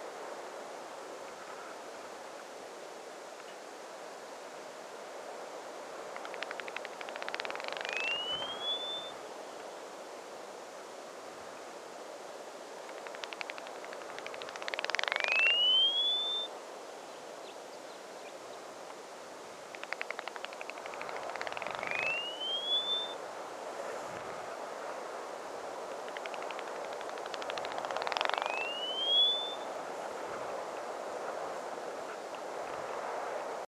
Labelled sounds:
Cape Clapper Lark (Mirafra apiata)
- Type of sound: song